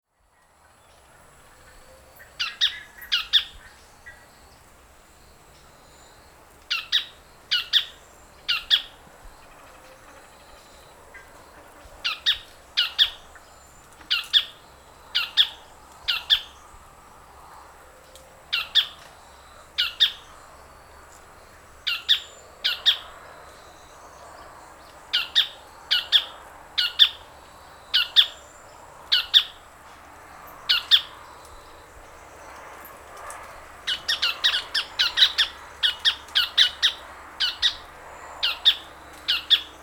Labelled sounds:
Hoary-throated Spinetail (Synallaxis kollari)
- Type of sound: song
- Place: Urariquera bridge, north of Boa Vista, Brazil
- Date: 2010-11-21